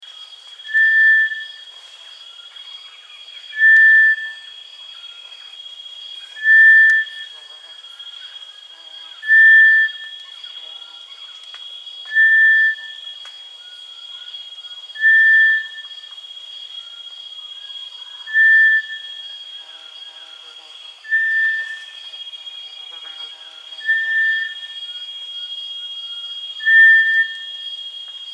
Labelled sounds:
Cinereous Tinamou (Crypturellus cinereus)
- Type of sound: song
- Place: Cristalino Jungle Lodge, MT, Brazil
- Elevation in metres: 250
- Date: 2009-09-15 09:40